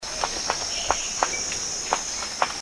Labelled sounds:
White-browed Piculet (Sasia ochracea)
- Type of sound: drumming
- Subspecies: ochracea
- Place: Tea plantation, Golaghat, Assam, India
- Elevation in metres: 80
- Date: 2012-11-25 15:00
- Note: Unseen bird in bamboo